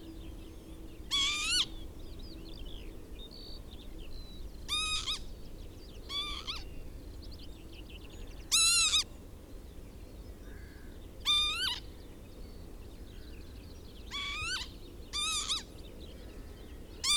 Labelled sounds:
Northern Lapwing (Vanellus vanellus)